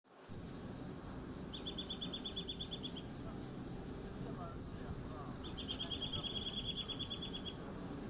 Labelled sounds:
Reed Parrotbill (Calamornis heudei)
- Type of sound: song
- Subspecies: polivanovi
- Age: adult
- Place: Shanghai, Shanghai, China
- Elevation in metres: 0
- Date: 2020-09-03 06:26